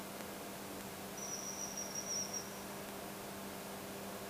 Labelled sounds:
Common Kingfisher (Alcedo atthis)
- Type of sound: call, flight call, nocturnal flight call
- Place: Rochefort, Charente-Maritime, Nouvelle-Aquitaine, France
- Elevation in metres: 10
- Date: 2022-10-19 02:45